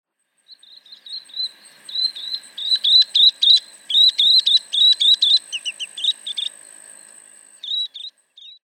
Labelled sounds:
Least Sandpiper (Calidris minutilla)
- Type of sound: call
- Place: Plum Island, Newbury, Essex County, Massachusetts, United States
- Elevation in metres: 10
- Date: 2018-07-23 09:30